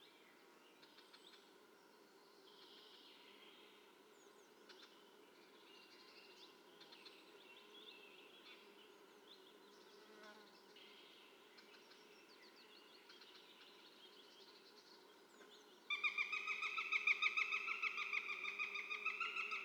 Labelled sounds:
Northern Goshawk (Accipiter gentilis)
- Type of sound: call